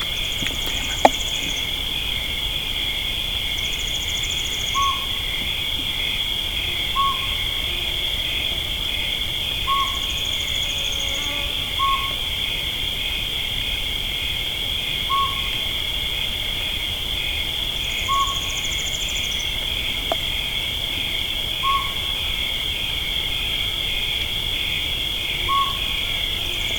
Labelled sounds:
Northern Pygmy Owl (Glaucidium californicum)
- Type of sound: begging call, call
- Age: juvenile
- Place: Winston Springs, San Gabriel Mountains, Los Angeles County, California, United States
- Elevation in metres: 1980
- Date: 2012-08-09
- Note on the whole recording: Fledgling northern pygmy owl begging calls and the advertising song by an adult. The fledglings started to vocalize in response to the adult. I identified the birds by voice and saw and photographed one of the fledglings; I didn't see the others. Habitat: steep north-facing slope in the Angeles National Forest with white firs, sugar pines, Jeffrey pines, incense cedars, and live oaks. Equipment: Olympus LS-10 equipped with a Sennheiser MKE-400 short shotgun microphone